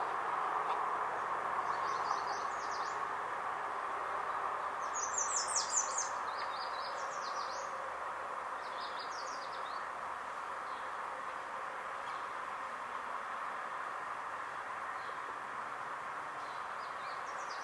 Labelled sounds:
American Redstart (Setophaga ruticilla)